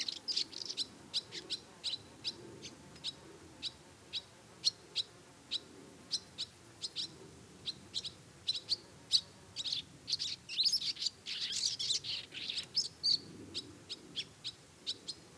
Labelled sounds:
Barn Swallow (Hirundo rustica)